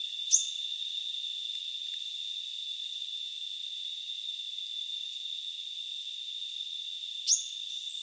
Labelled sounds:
Handsome Sunbird (Aethopyga bella)
- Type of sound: call
- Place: PICOP, Bislig, Mindanao, Philippines
- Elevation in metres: 160
- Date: 2016-05-29 12:30